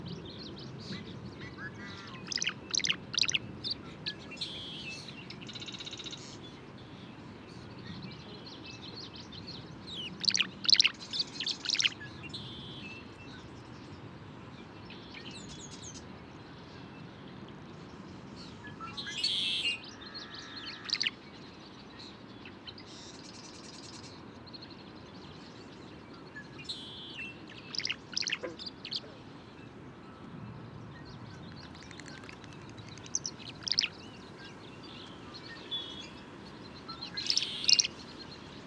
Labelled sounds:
Tree Swallow (Tachycineta bicolor)
- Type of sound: call
- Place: Iona Beach Regional Park, British Columbia, Canada
- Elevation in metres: 10
- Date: 2019-05-24 08:00